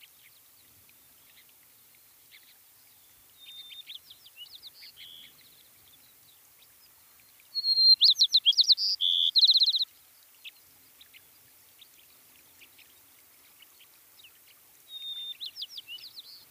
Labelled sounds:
White-crowned Sparrow (Zonotrichia leucophrys)
- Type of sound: song